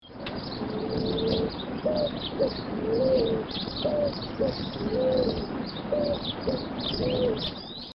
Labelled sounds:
Picazuro Pigeon (Patagioenas picazuro)
- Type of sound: song
- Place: Paiva Lake, Mariana MG, Brazil
- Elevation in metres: 730
- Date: 2008-01-19 08:23